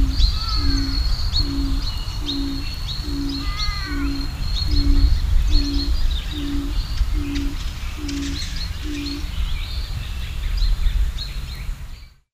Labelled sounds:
Painted Buttonquail (Turnix varius)
- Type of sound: song